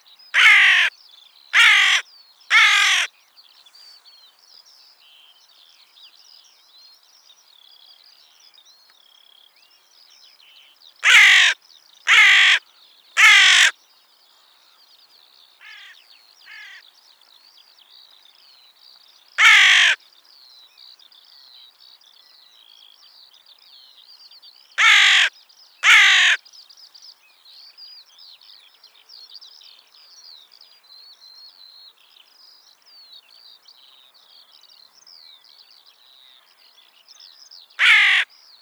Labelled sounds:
Hooded Crow (Corvus cornix)
- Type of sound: call